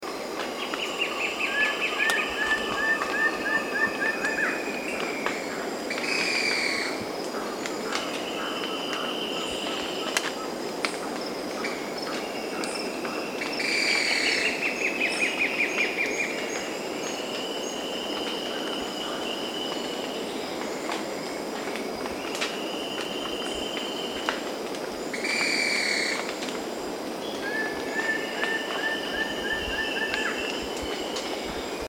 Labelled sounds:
Plain-winged Antshrike (Thamnophilus schistaceus)
- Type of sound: song
- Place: Novo Progresso, State of Pará, Brazil
- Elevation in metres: 260
- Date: 2019-06-18 07:30